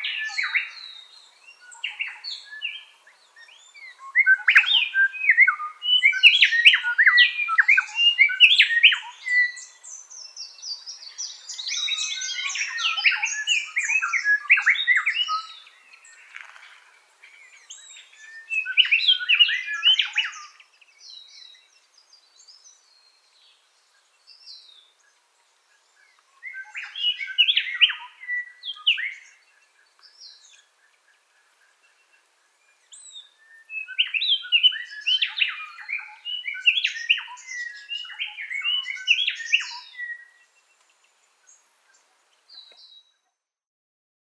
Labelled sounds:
Whiskered Wren (Pheugopedius mystacalis)
- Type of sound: song